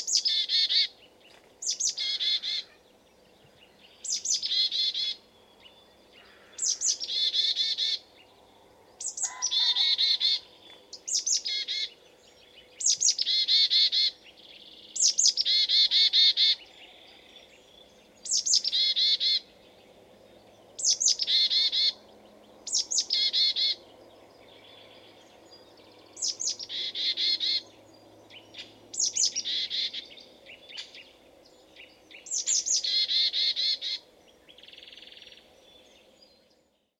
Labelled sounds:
Marsh Tit (Poecile palustris)
- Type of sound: call